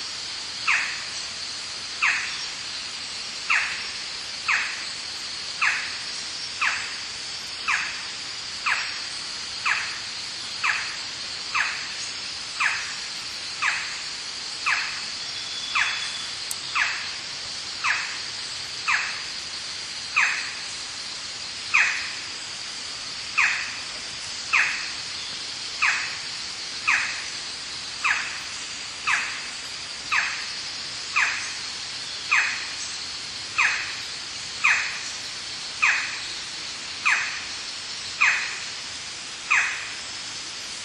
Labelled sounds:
Barred Forest Falcon (Micrastur ruficollis)
- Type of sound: call